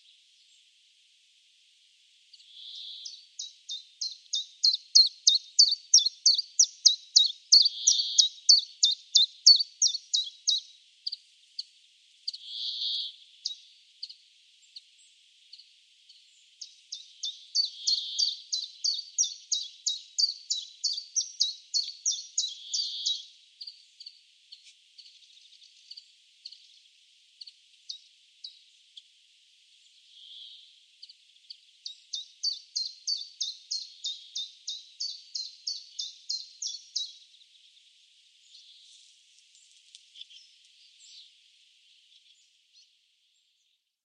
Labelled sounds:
Common Chiffchaff (Phylloscopus collybita)
- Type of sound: song